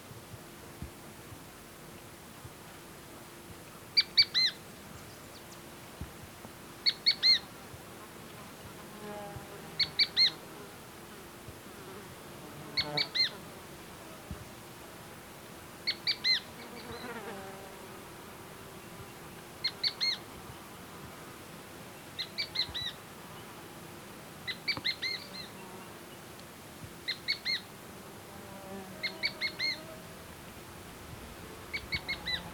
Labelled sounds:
Rusty-headed Spinetail (Synallaxis fuscorufa)
- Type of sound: song